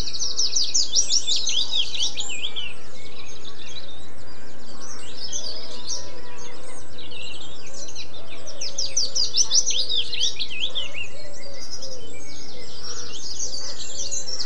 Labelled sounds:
Willow Warbler (Phylloscopus trochilus)
- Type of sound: song